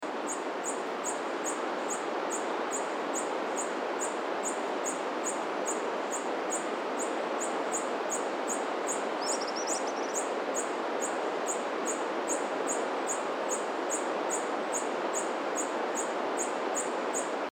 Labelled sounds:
Geoffroy's Daggerbill (Schistes geoffroyi)
- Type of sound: song
- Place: Above San Antonio, Satipo, Junín, Peru
- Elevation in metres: 1500
- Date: 2013-10-04 06:41